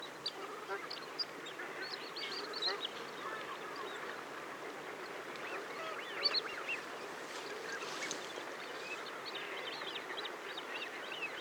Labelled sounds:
Red-necked Stint (Calidris ruficollis)
- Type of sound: flight call, in a flock of Little Stints
- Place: Zavkhan, Uvs, Mongolia
- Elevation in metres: 1100
- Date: 2022-09-05 18:30